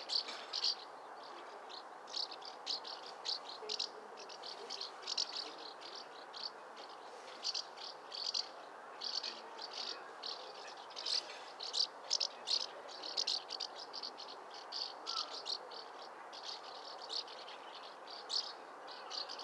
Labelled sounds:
Common House Martin (Delichon urbicum)
- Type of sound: flight call